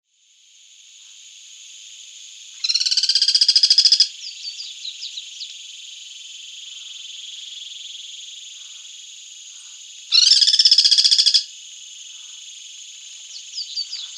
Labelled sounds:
Guira Cuckoo (Guira guira)
- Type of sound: song
- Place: Isla Vizcaino, Canitas, Rio Negro, Uruguay
- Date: 2004-01-18